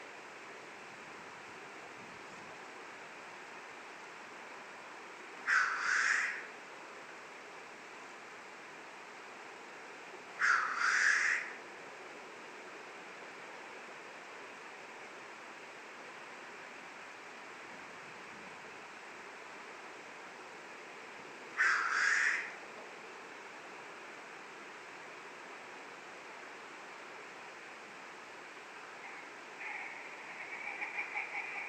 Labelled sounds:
Black Grouse (Lyrurus tetrix)
- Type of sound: song